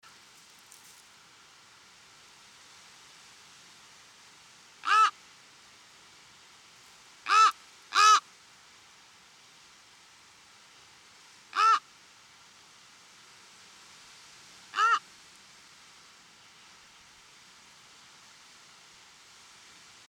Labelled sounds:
Northern Raven (Corvus corax)
- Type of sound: call
- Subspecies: canariensis
- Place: Fuerteventura (near La Oliva), Las Palmas, Canary Islands, Spain
- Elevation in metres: 70
- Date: 2019-06-15 10:00